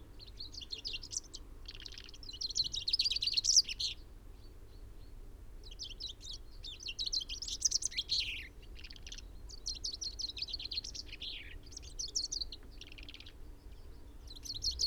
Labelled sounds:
Common Chaffinch (Fringilla coelebs)
- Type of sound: song